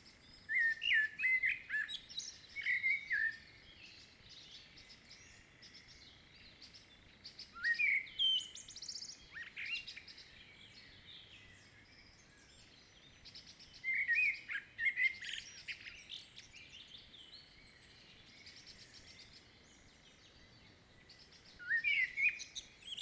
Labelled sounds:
Common Blackbird (Turdus merula)
- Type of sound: song